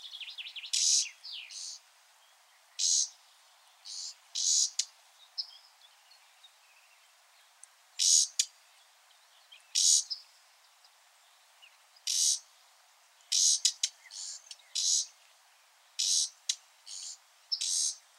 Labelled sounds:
Whinchat (Saxicola rubetra)
- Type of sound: call
- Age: juvenile
- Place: Lümanda vald, Saaremaa, Estonia
- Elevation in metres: 0
- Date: 2017-07-01 19:04
- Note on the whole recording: Calls fledgelings (and adult?). Recorded from webcam Beaver (Kobras), Lümanda vald, Saaremaa, Estonia